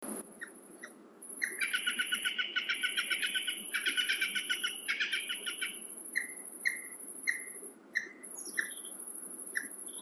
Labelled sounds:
Grey-headed Woodpecker (Picus canus)
- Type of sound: alarm call, call
- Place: Augsburg, Siebentischwald, east of past Behringer Hof, Germany
- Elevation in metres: 500
- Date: 2017-08-15 19:30